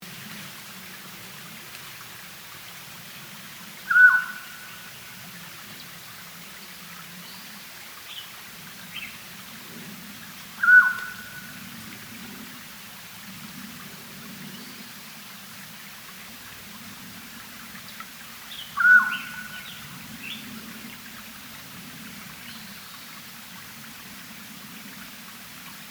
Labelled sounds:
Mountain Quail (Oreortyx pictus)
- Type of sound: song
- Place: Dayton, Lyon County, Nevada, United States
- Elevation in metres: 1800
- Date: 2019-05-28 08:00
- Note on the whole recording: about 100m away in Pinyon-juniper forest